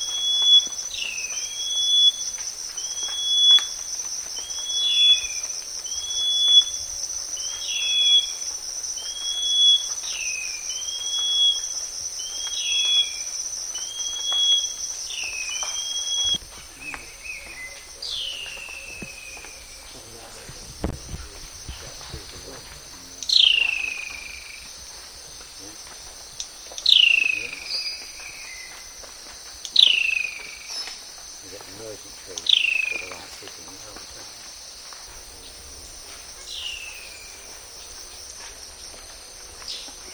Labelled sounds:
Black-headed Tailorbird (Orthotomus nigriceps)
- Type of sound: song